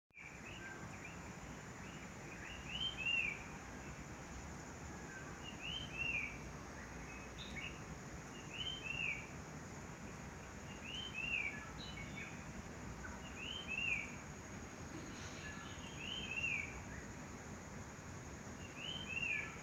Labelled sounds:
Puff-throated Babbler (Pellorneum ruficeps)
- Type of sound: call, song
- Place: Bardez (near Penha de França), North Goa, Goa, India
- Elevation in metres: 40
- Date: 2018-07-04 09:10
- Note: Black-hooded orioles can be heard in the background